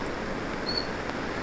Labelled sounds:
Common Chiffchaff (Phylloscopus collybita)
- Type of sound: call
- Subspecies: tristis
- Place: Skommarharet, Österön, Jättholmarna, Nordanstig, Gävleborgs län, Sweden
- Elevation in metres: 0
- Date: 2021-10-05 12:00